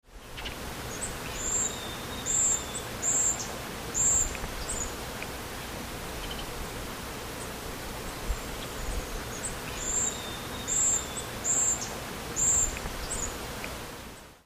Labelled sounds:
Yellow-olive Flatbill (Tolmomyias sulphurescens)
- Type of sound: song
- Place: Lamanai Outpost Lodge, Belize
- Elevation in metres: 20
- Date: 2011-03-29